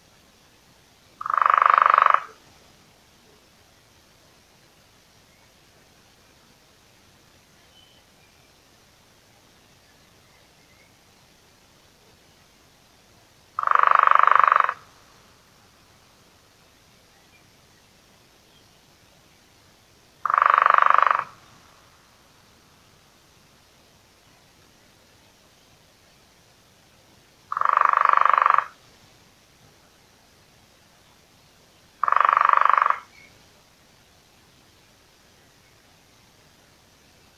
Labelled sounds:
Lesser Spotted Woodpecker (Dryobates minor)
- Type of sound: drumming